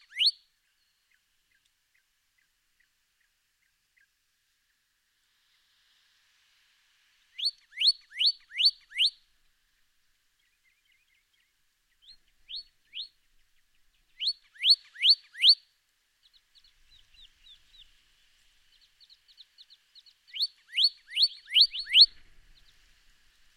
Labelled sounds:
Pyrrhuloxia (Cardinalis sinuatus)
- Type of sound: song